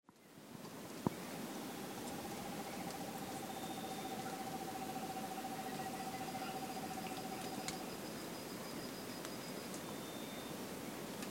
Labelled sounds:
Foothill Screech Owl (Megascops roraimae)
- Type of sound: song
- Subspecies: napensis
- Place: Las Orquídeas - Nangaritza, Zamora Chinchipe (Tepuy 1), Ecuador
- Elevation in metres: 1400
- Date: 2014-07-16 05:30
- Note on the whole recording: Niels Krabbe, support in the final identification of the species